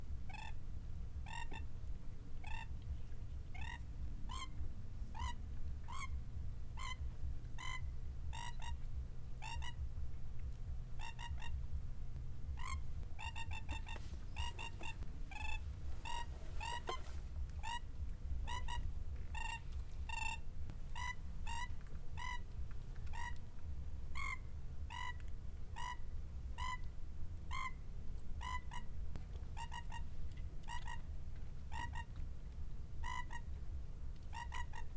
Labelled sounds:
Pheasant-tailed Jacana (Hydrophasianus chirurgus)
- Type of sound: alarm call
- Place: Phra Non, Mueang Nakhon Sawan District, Nakhon Sawan, Thailand
- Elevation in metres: 30
- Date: 2023-11-05 11:00